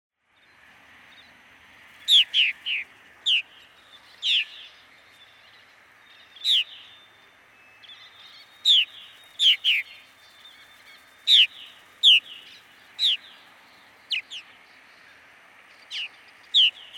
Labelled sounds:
Purple Martin (Progne subis)
- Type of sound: flight call
- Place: Canaveral Lock, Port Canaveral, Brevard County, Florida, United States
- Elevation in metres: 0
- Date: 2014-06-14 08:14
- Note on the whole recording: ten birds in fight around martin house